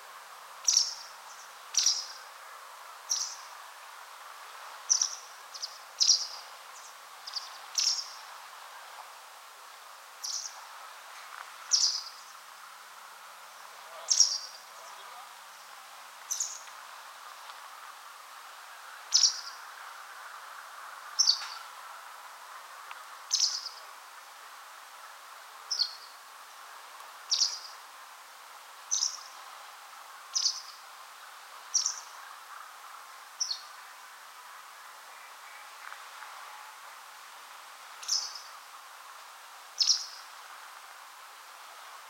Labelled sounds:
White Wagtail (Motacilla alba)
- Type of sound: call
- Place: Schleswig-Holstein (near Helgoland), Schleswig-Holstein, Germany
- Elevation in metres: 0
- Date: 2017-06-18 14:00